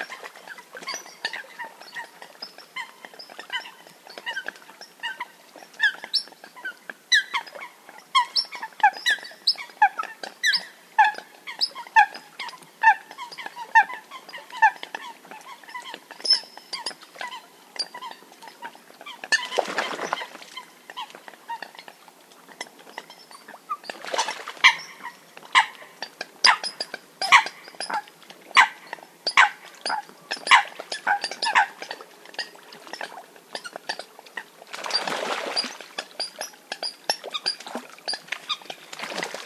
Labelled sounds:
Eurasian Coot (Fulica atra)
- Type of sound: call